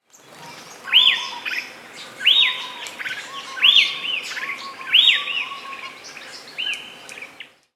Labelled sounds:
Yellow Honeyeater (Stomiopera flava)
- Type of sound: song
- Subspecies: flava
- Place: Mango Lagoon, Oyala-Thumotang NP, Queensland, Australia
- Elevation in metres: 80
- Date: 2018-08-31 08:00